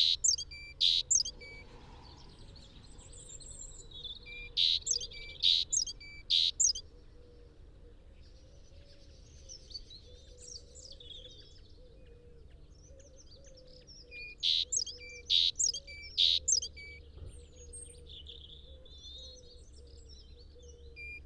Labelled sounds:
Great Tit (Parus major)